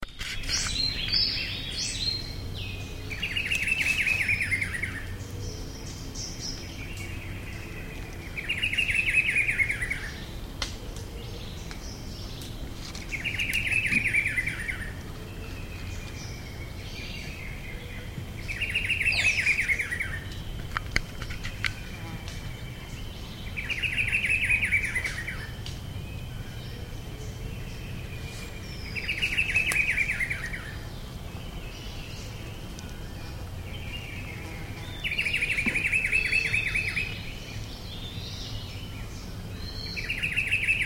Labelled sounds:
Rufous-browed Peppershrike (Cyclarhis gujanensis)
- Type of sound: song
- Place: Las Lajas, Izalco, Sonsonate. Área Natural Protegida Las Lajas, El Salvador
- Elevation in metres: 959
- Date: 2013-03-16 07:30